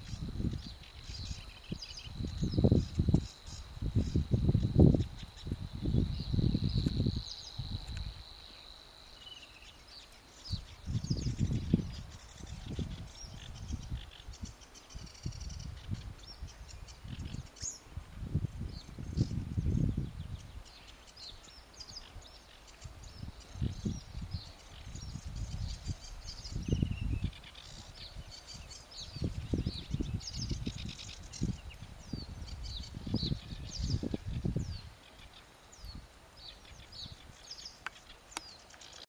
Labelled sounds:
Sedge Warbler (Acrocephalus schoenobaenus)
- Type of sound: song